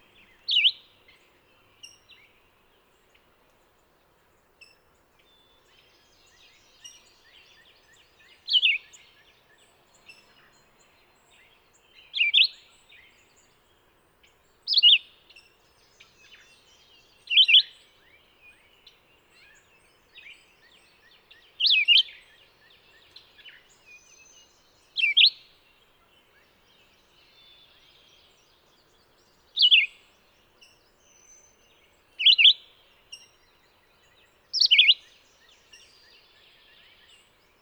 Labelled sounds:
Red-eyed Vireo (Vireo olivaceus)
- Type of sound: song